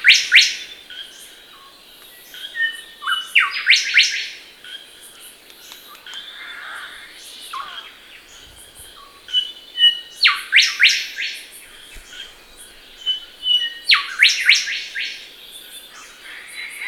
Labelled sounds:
Hooded Whistler (Pachycephala implicata)
- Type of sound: song